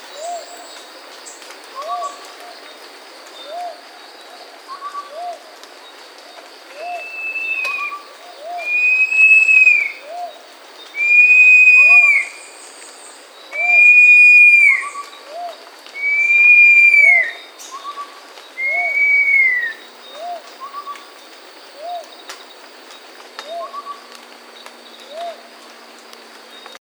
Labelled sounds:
Crested Partridge (Rollulus rouloul)
- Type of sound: song